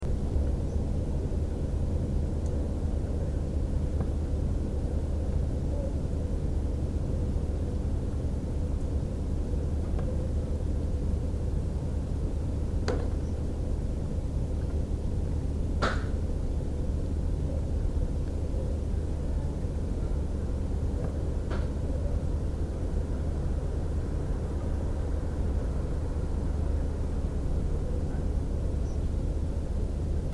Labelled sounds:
Spotted Flycatcher (Muscicapa striata)
- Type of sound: nocturnal flight call
- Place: Ferrol (cerca de Narón), A Coruña, Galicia, Spain
- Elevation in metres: 10
- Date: 2021-09-14 05:30